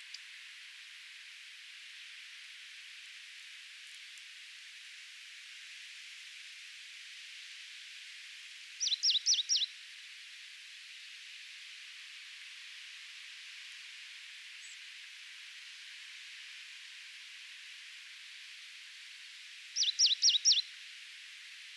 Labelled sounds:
Dusky Warbler (Phylloscopus fuscatus)
- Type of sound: song